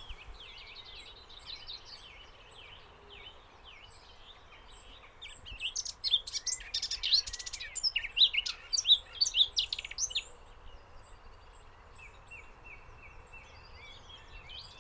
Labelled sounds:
Eurasian Blackcap (Sylvia atricapilla)
- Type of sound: song